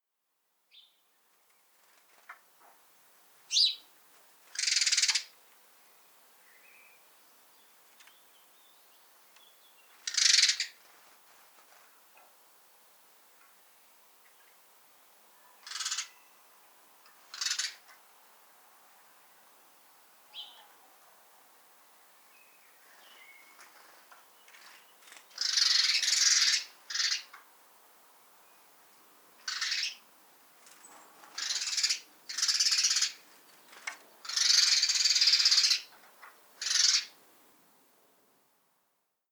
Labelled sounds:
House Sparrow (Passer domesticus)
- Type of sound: call
- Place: Arnhem, Arnhem, Gelderland, Netherlands
- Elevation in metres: 10
- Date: 2017-06-17 07:50